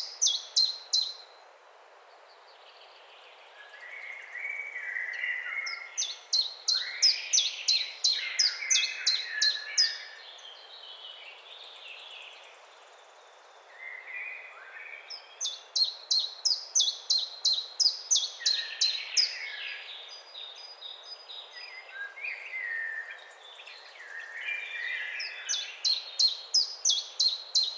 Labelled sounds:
Common Chiffchaff (Phylloscopus collybita)
- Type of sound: song